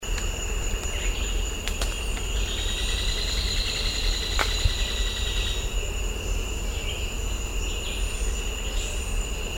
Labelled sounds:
Little Woodpecker (Veniliornis passerinus)
- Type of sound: song
- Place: Ubajara, CE. IBAMA reserve, Brazil
- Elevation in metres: 900
- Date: 1998-03-12 17:02